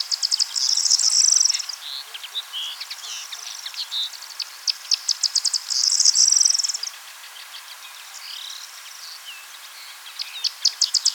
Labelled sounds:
Corn Bunting (Emberiza calandra)
- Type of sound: song